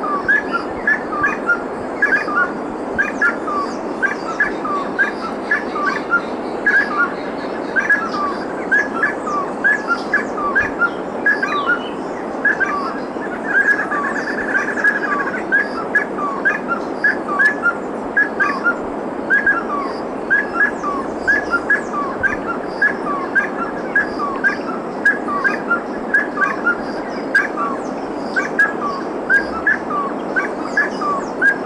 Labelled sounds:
Chestnut-headed Crake (Rufirallus castaneiceps)
- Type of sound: duet